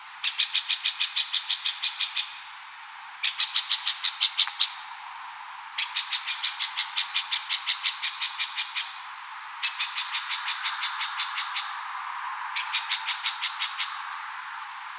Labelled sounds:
Middle Spotted Woodpecker (Dendrocoptes medius)
- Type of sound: alarm call
- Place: Ricigliano, Salerno, Campania, Italy
- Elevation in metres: 600
- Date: 2013-12-07 09:30
- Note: oak wood